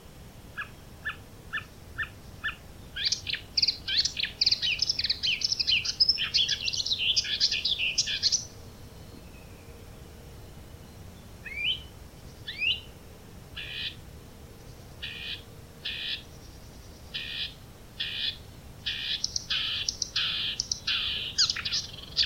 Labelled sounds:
Marsh Warbler (Acrocephalus palustris)
- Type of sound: song